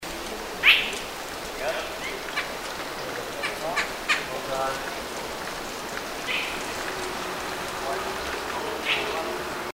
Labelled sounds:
White-throated Bulbul (Alophoixus flaveolus)
- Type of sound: call
- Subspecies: flaveolus
- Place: Tingtibi, Zhemgang, Bhutan
- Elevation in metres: 550
- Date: 2012-11-12 14:00